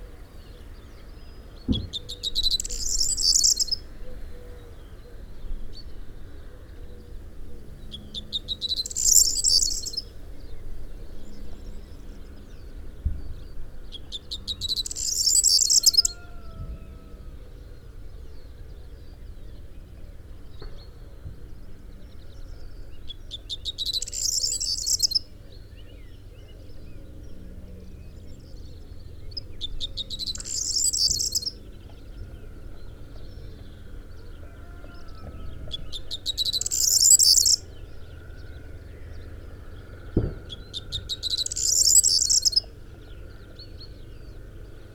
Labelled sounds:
Corn Bunting (Emberiza calandra)
- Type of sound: song